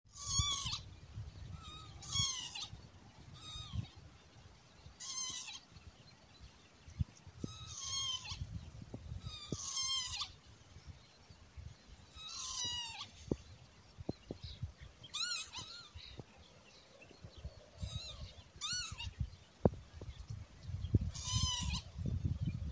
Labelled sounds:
Northern Lapwing (Vanellus vanellus)
- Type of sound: call, flight call, song
- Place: Sredanci, Općina Donji Andrijevci, Brodsko-posavska županija, Croatia
- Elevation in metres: 80
- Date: 2020-05-30 10:30